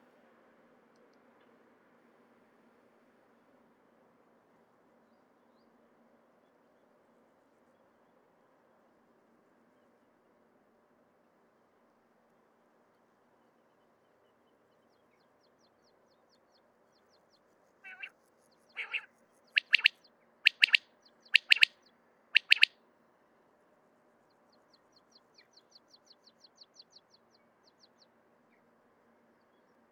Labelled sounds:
Common Quail (Coturnix coturnix)
- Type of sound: song